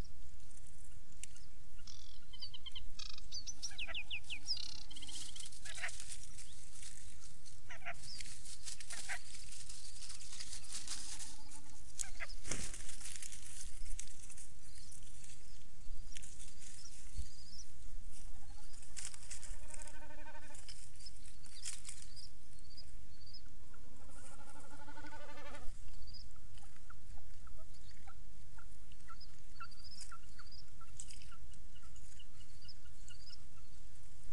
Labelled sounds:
Common Snipe (Gallinago gallinago)